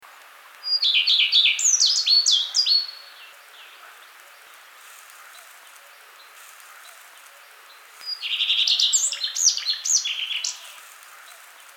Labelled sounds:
Common Redstart (Phoenicurus phoenicurus)
- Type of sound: song
- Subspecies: phoenicurus
- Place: Terelj, Erdene, Töv, Mongolia
- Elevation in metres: 1500
- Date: 2017-06-09 06:10